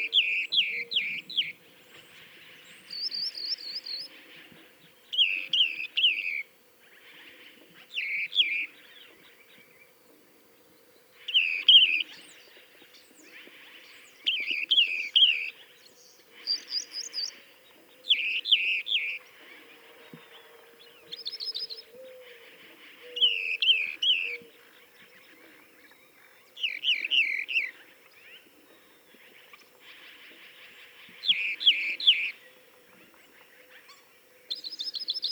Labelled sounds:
Rock Wren (Salpinctes obsoletus)
- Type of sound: song